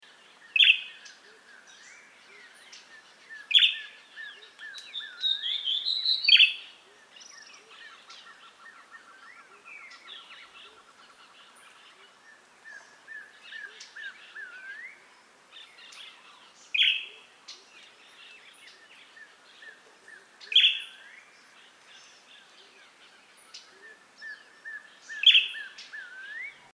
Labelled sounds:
Superciliated Wren (Cantorchilus superciliaris)
- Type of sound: call
- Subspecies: baroni
- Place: Jorupe NR, Loja, Ecuador
- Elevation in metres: 650
- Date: 2018-03-26